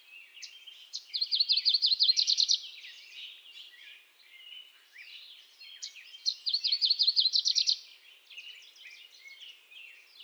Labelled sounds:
Grace's Warbler (Setophaga graciae)